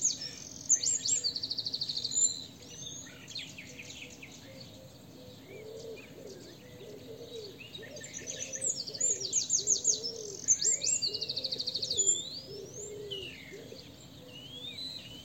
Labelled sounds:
Eurasian Wren (Troglodytes troglodytes)
- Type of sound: song